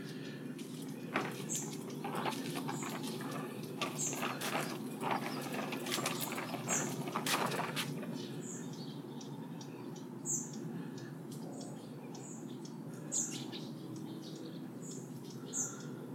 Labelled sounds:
Spotted Flycatcher (Muscicapa striata)
- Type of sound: call